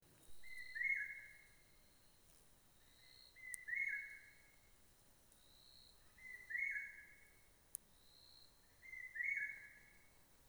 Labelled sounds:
Large Hawk-Cuckoo (Hierococcyx sparverioides)
- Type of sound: song
- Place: Sanming, Fujian, China
- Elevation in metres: 360
- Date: 2023-04-28 18:17